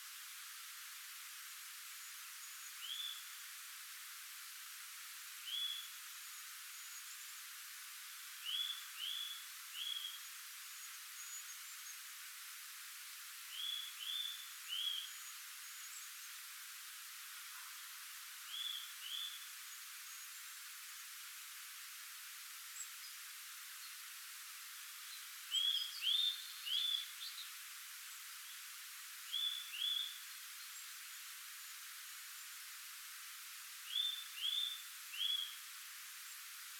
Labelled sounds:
Eurasian Nuthatch (Sitta europaea)
- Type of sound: song